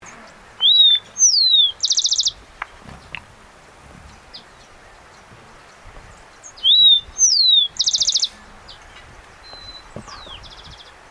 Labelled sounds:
Rufous-collared Sparrow (Zonotrichia capensis)
- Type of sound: song
- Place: Tambo Condor, Distrito Metropolitano de Quito, Pichincha, Ecuador
- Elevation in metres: 3500
- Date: 2017-11-22 13:30